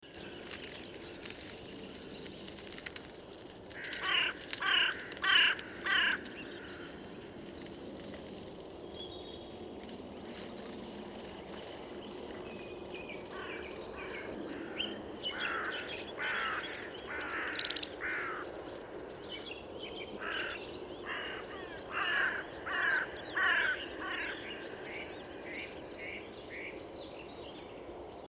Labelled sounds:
Cirl Bunting (Emberiza cirlus)
- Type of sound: call
- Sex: male
- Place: Forêt Domaniale des Trois Pignons (near Arbonne-la-Forêt), Seine-et-Marne, Île-de-France, France
- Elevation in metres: 70
- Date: 2016-03-22 09:30
- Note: Excited "nuptial" calls uttered by the male "chasing" female